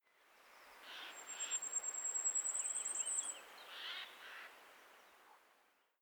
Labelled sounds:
Common Firecrest (Regulus ignicapilla)
- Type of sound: song
- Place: Pampelonne, Tarn, Occitanie, France
- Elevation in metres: 300
- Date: 2018-04-01 11:30